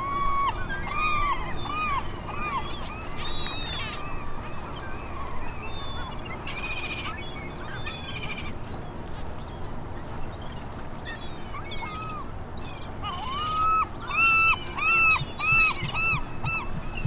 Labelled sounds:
Glaucous-winged Gull (Larus glaucescens)
- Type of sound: call